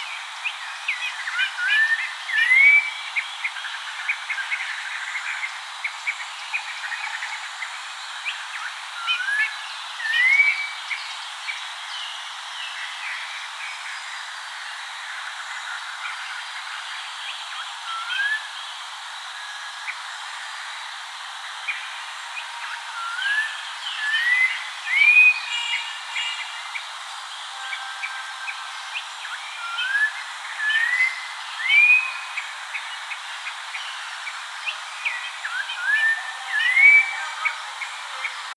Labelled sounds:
Tanzanian Illadopsis (Illadopsis distans)